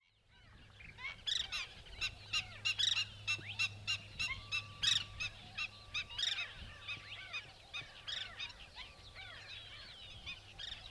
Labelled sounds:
Collared Pratincole (Glareola pratincola)
- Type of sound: alarm call
- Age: adult
- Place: Al Qudra Lake, United Arab Emirates
- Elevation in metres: 70
- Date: 2020-05-15 08:00
- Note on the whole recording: Calls from agitated adults flying over from dry earth field where nesting to mob observers on track. High pass filter (500Hz /6db) to reduce wind hum. Exact location has been shifted somewhat as true site is somewhat sensitive